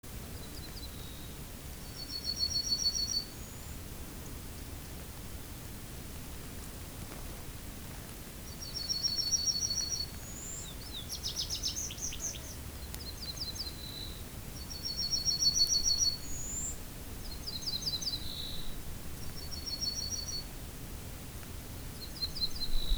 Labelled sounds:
Yellowhammer (Emberiza citrinella)
- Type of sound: song
- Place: Abzelilovskiy rayon, Respublika Bashkortostan, Russian Federation
- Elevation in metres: 400
- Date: 2016-05-06 12:00